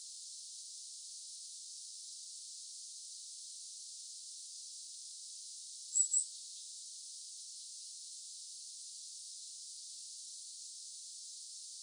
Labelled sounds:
Coal Tit (Periparus ater)
- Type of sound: call